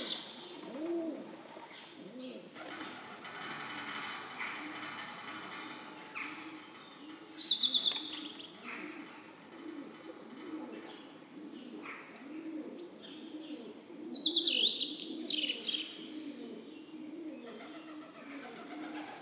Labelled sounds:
Common Redstart (Phoenicurus phoenicurus)